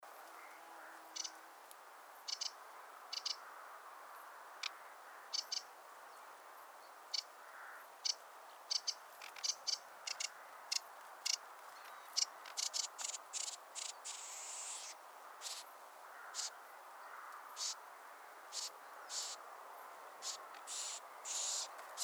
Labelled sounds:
Sedge Warbler (Acrocephalus schoenobaenus)
- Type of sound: begging call, call
- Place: Kelling Lake, Norfolk, England, United Kingdom
- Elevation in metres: 0
- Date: 2022-08-03 07:13